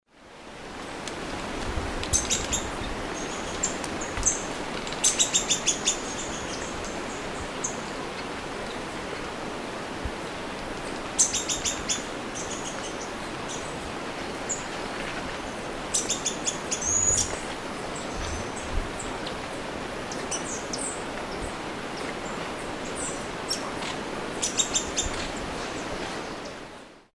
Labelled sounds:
White-tailed Tyrannulet (Mecocerculus poecilocercus)
- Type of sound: call
- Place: Napo: 'Cabañas San Isidro', 1-2 km SW Cosanga, Ecuador
- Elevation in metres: 2050